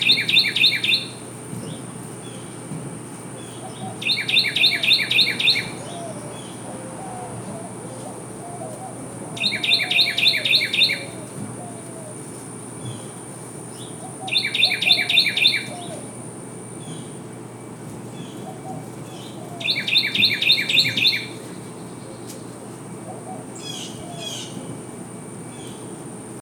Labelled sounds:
Carolina Wren (Thryothorus ludovicianus)
- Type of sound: song